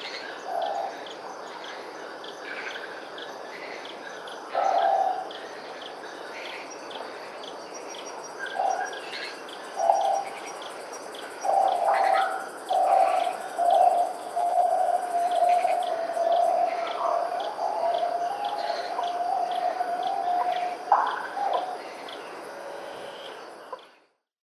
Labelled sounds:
West Solomons Owl (Athene jacquinoti)
- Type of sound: song
- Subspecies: eichhorni
- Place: Kaitare'ei, Kunua District, Autonomous Region of Bougainville, Papua New Guinea
- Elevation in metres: 700
- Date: 2019-10-24 05:45